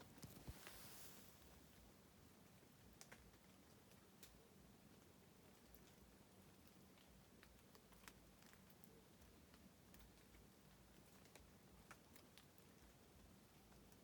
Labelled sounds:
Flammulated Owl (Psiloscops flammeolus)
- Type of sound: song
- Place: San Martín Cuchumatán, Todos Santos Cuchumatán, Huehuetenango, Guatemala
- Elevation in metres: 2800
- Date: 2023-11-11 16:00